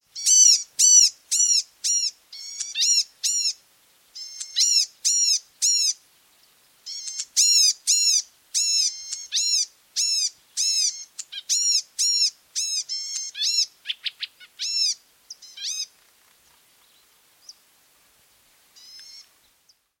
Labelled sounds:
Lazy Cisticola (Cisticola aberrans)
- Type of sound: call, song
- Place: Southwell, near Grahamstown, Western District, Eastern Cape, South Africa
- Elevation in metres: 220
- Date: 2021-05-18 09:25
- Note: Calling from roadside scrub